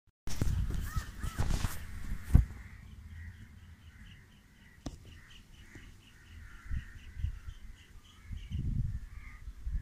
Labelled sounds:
White-throated Kingfisher (Halcyon smyrnensis)
- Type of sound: duet, flight call
- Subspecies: fusca
- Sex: female, male
- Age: adult
- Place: Palaiyoothu, Trincomalee, Eastern Province, Sri Lanka
- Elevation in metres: 20
- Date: 2021-07-13 07:55
- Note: Habitat: Suburban evergreen dry plains and forest Behaviour: Uttering flight call from perch, one flew next to the other, spent a few minutes uttering (unrecorded) flight calls from their perch, with the male bobbing his tail. They then began mating and the male flew away in 10 seconds. Plumage: Identical, but identified by position during copulation Sex: Male/Female, which produced the call is unknown Cloudy weather and lots of noisy crows